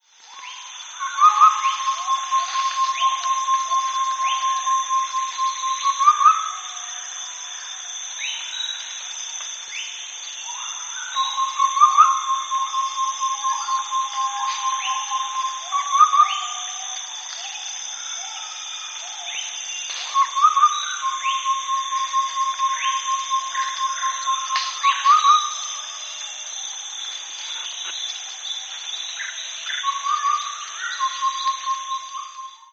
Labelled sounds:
Sunda Scimitar Babbler (Pomatorhinus bornensis)
- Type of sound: call, song
- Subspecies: occidentalis
- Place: Mersing (near Kahang), Johor, Malaysia
- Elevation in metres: 260
- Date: 2017-06-18 09:30